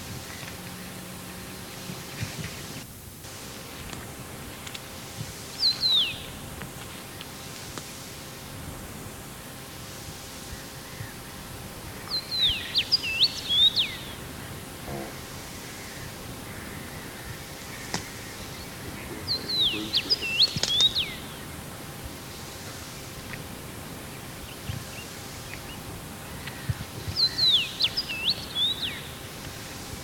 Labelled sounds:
Common Rosefinch (Carpodacus erythrinus)
- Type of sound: song